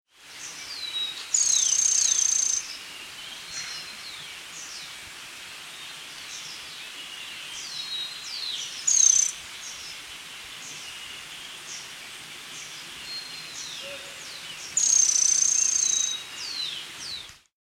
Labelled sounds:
White-sided Flowerpiercer (Diglossa albilatera)
- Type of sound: song
- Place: R.N. Rio Blanco, Caldas, Colombia
- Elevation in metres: 2600
- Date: 2009-12-29 06:15